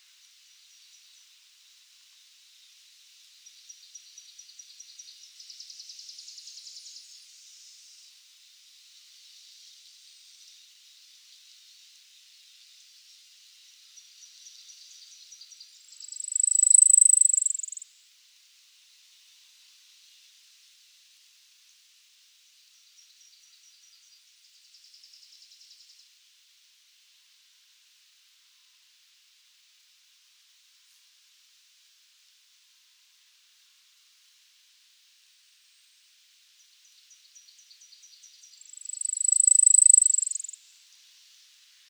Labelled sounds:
Blackpoll Warbler (Setophaga striata)
- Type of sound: song